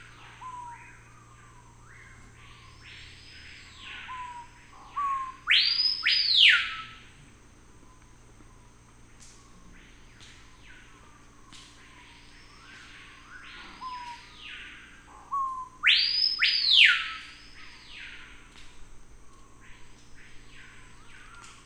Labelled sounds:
Screaming Piha (Lipaugus vociferans)
- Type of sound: song